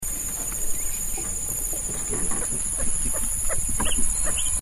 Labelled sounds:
Azure Gallinule (Porphyrio flavirostris)
- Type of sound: call
- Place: Estancia La Clarita, Ruta 40 entre 41 y 42, Galarza, Corrientes, Argentina
- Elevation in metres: 50
- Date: 2011-11-29